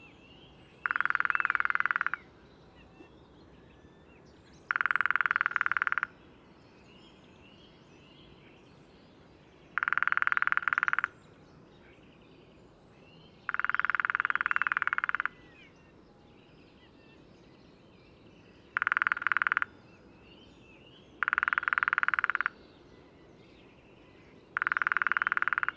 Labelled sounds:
Lesser Spotted Woodpecker (Dryobates minor)
- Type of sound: drumming